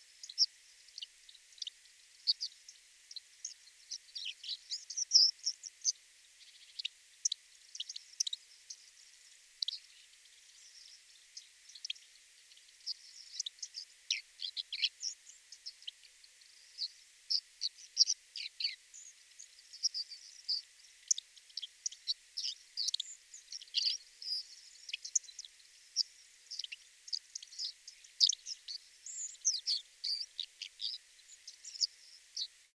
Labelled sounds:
Yellowhammer (Emberiza citrinella)
- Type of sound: song